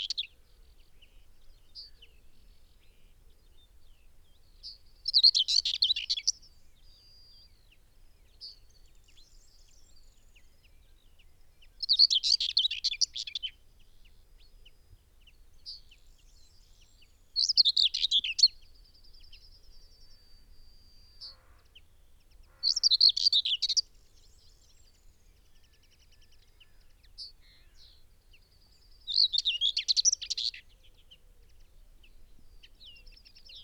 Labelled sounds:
Common Whitethroat (Curruca communis)
- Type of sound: song